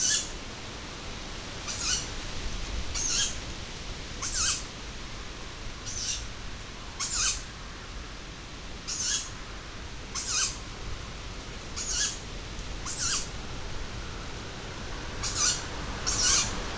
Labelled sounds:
Tawny Owl (Strix aluco)
- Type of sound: begging call